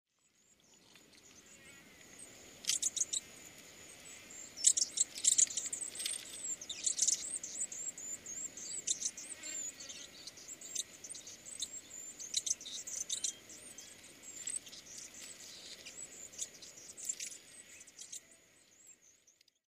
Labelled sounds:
Purple-backed Fairywren (Malurus assimilis)
- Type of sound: call
- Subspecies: assimilis
- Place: Milyering, Cape Range National Park, Exmouth, Australia
- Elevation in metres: 1
- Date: 2012-05-19 16:42